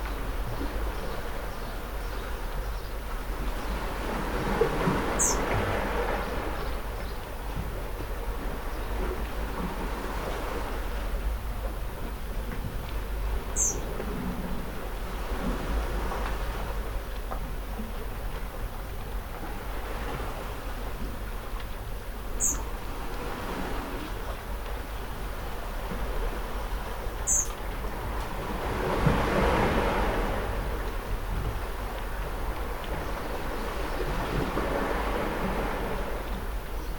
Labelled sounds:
Mediterranean Flycatcher (Muscicapa tyrrhenica)
- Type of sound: call